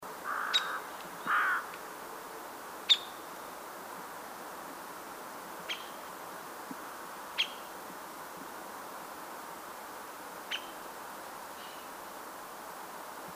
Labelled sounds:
Syrian Woodpecker (Dendrocopos syriacus)
- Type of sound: call
- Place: Łomianki near Warsaw, Poland
- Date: 2009-12-12 13:00
- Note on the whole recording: female beginning with excitement on d. major